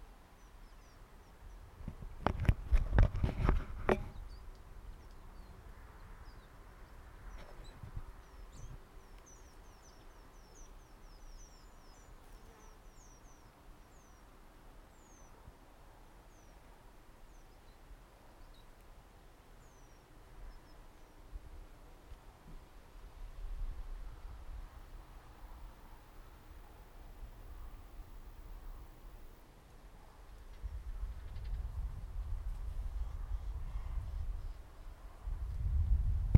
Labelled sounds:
Eurasian Penduline Tit (Remiz pendulinus)